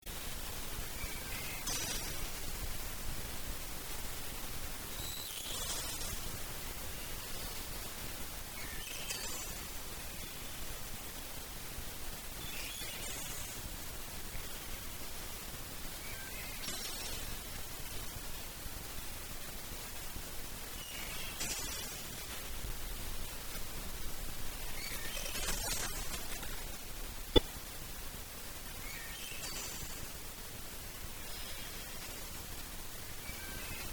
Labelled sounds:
Wood Thrush (Hylocichla mustelina)
- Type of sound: song
- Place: Oyster Bay, Nassau, New York, United States
- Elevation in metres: 10
- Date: 2013-07-08 08:00